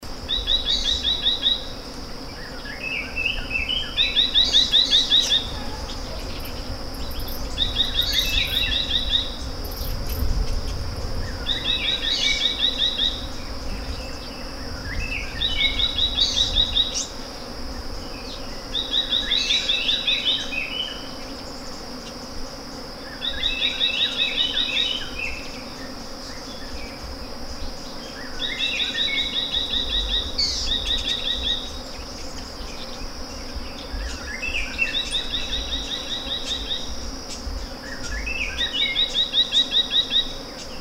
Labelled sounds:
Black-collared Apalis (Oreolais pulcher)
- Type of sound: song
- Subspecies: pulcher
- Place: Kilum Ijim Protected Area, Lake Oku, Cameroon
- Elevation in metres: 2300
- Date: 2012-04-04
- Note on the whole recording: Quite a common species up here, again loads of bees in the background providing a constant hum